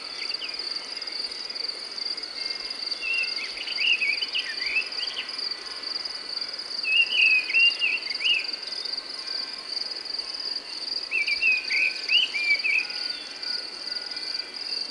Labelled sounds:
Mistle Thrush (Turdus viscivorus)
- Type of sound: song